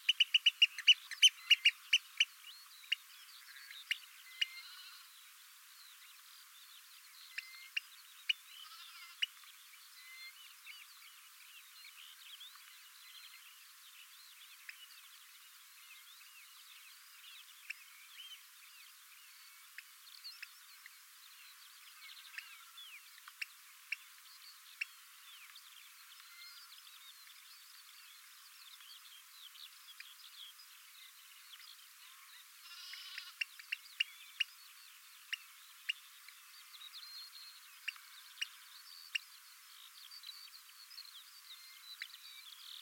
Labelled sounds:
Eurasian Oystercatcher (Haematopus ostralegus)
- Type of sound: song